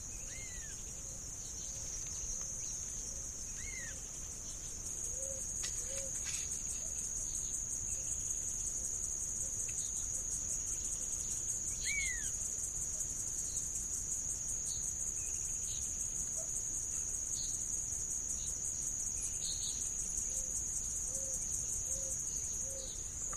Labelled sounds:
Large Elaenia (Elaenia spectabilis)
- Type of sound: call